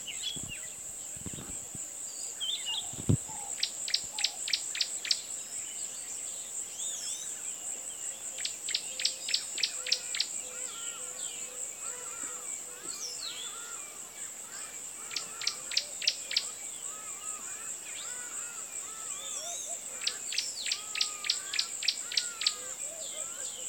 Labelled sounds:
Grey-backed Camaroptera (Camaroptera brevicaudata)
- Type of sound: call
- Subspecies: brevicaudata
- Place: Mole National Park, Ghana
- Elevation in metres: 150
- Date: 2021-11-03 06:30